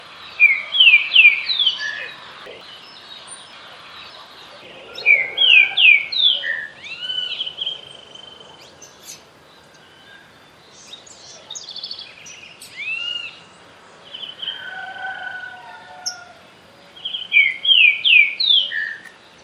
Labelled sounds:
Green-winged Saltator (Saltator similis)
- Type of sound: song
- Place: Setor Samambaia, mata seca, perto da UFG-Agronomia, Goiânia-Goiás, Brazil
- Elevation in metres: 750
- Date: 2019-09-16 7:38